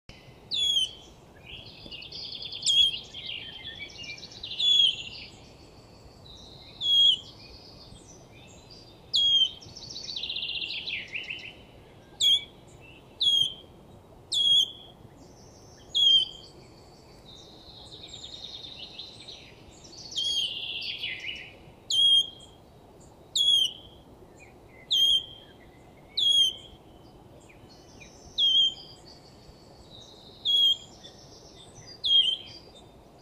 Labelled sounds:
Wood Warbler (Phylloscopus sibilatrix)
- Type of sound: call
- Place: Dahme-Spreewald (near Heidesee), Brandenburg, Germany
- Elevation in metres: 60
- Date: 2015-05-11 06:10